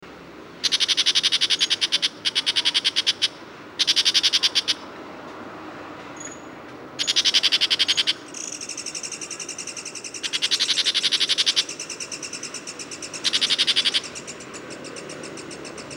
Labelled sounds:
Burmese Shrike (Lanius collurioides)
- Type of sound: alarm call
- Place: Central Da Lạt, Lam Dong, Vietnam
- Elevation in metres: 1500
- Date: 2013-01-06 15:29
- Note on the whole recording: Recorded from the balcony of our hotel with Black-headed Sibia alarm in background